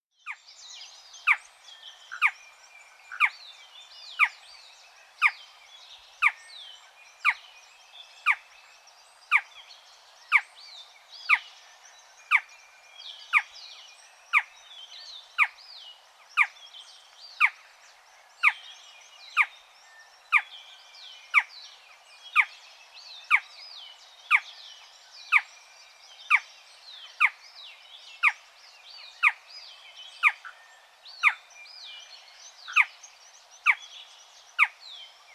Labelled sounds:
Junin Tapaculo (Scytalopus gettyae)